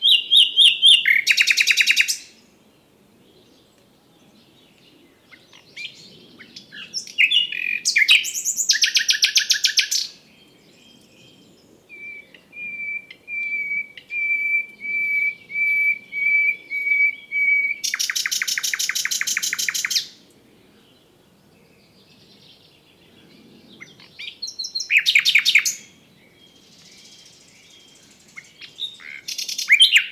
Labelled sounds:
Common Nightingale (Luscinia megarhynchos)
- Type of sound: song